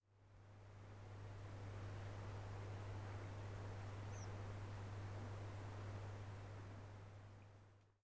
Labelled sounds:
Tree Pipit (Anthus trivialis)
- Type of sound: flight call, nocturnal
- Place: Great Britain (near Stanford Bridge), Worcestershire, England, United Kingdom
- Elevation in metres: 40
- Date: 2019-08-21 02:40